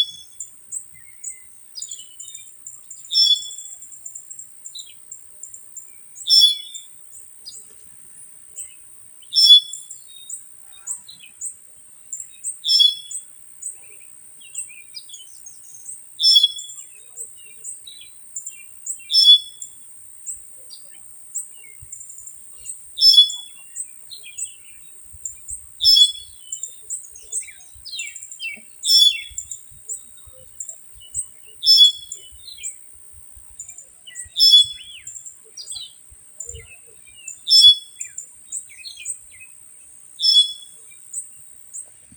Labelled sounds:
Brown-backed Solitaire (Myadestes occidentalis)
- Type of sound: call